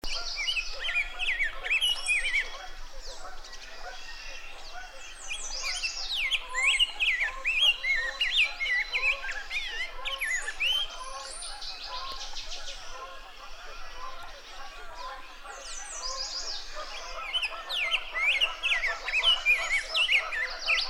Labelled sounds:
Rose-breasted Grosbeak (Pheucticus ludovicianus)
- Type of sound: song
- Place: 3 km south of Fishing Lake, SK, Canada
- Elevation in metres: 3
- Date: 2013-05-18 07:05